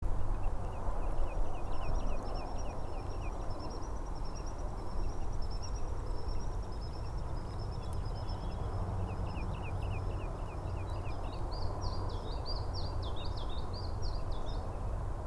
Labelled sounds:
Common Sandpiper (Actitis hypoleucos)
- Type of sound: call
- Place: Surgutsky District, Khanty-Mansiyskiy avtonomnyy okrug, Russian Federation
- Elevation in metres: 80
- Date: 2018-06-02 10:30